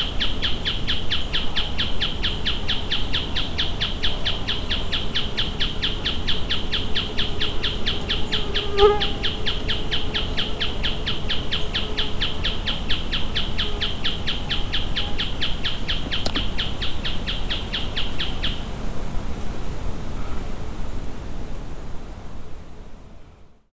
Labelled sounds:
Magdalena Tapaculo (Scytalopus rodriguezi)
- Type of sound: song